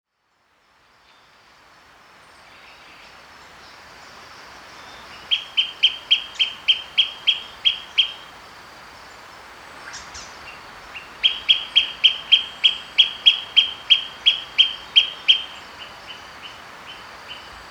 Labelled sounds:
Smoke-colored Pewee (Contopus fumigatus)
- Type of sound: song
- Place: San Isidro, Merida, Venezuela
- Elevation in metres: 1600